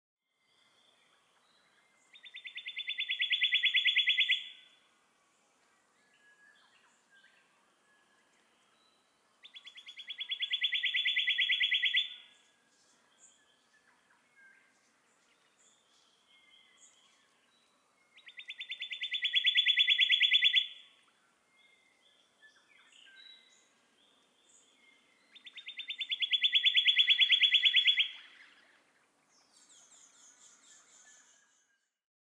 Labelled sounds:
White-throated Treecreeper (Cormobates leucophaea)
- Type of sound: song
- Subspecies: leucophaea
- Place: Goldie, Macedon Ranges Shire, Victoria, Australia
- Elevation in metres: 550
- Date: 2020-09-10 07:45